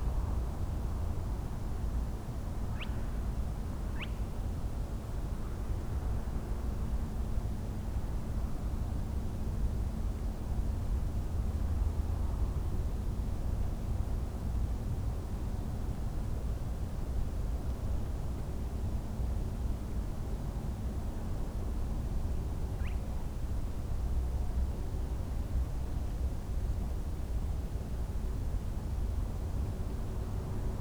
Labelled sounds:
Spotted Crake (Porzana porzana)
- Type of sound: nocturnal flight call
- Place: Fléron, Liège, Wallonie, Belgium
- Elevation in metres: 200
- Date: 2023-06-06 02:15